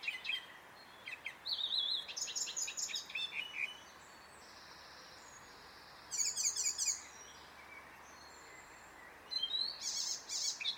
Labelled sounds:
Icterine Warbler (Hippolais icterina)
- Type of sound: song